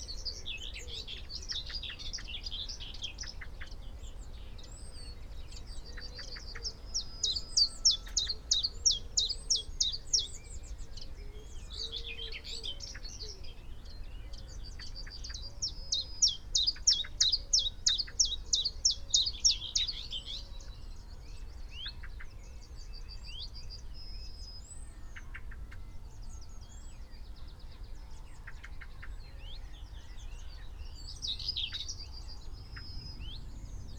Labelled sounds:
Common Chiffchaff (Phylloscopus collybita)